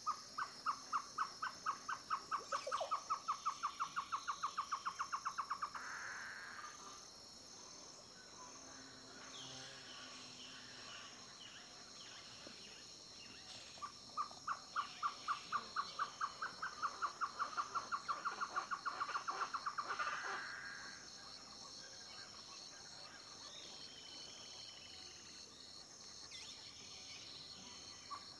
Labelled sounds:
Great Antshrike (Taraba major)
- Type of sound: song